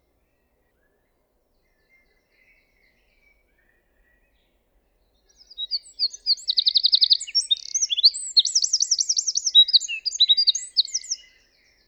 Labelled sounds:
Eurasian Wren (Troglodytes troglodytes)
- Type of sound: song